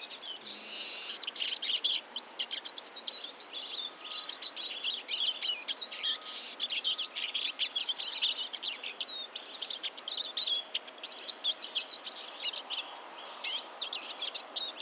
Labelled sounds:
Eurasian Siskin (Spinus spinus)
- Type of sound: song